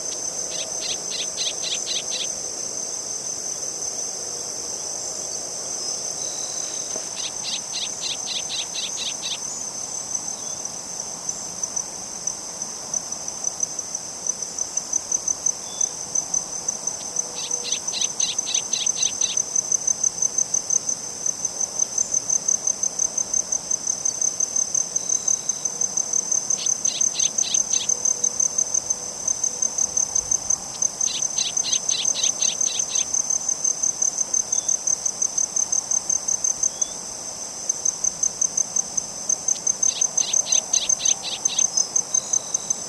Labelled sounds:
Lesser Grass Finch (Emberizoides ypiranganus)
- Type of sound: call
- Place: Jaguaruna, Santa Catarina, Brazil
- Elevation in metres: 10
- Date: 2016-03-19 15:00